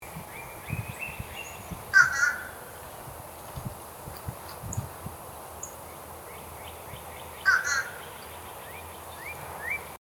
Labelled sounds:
Fish Crow (Corvus ossifragus)
- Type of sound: call, flight call
- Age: adult
- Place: DeWitt (near East Syracuse), Onondaga County, New York, United States
- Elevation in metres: 130
- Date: 2024-03-12 10:00
- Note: About 50m away flying over suburban yard